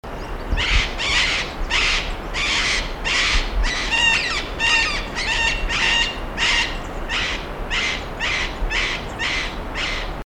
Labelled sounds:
White-capped Parrot (Pionus seniloides)
- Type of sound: call
- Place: Llushpe, Leimebamba, Amazonas, Peru
- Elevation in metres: 2200
- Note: harsh calls, 2 perched birds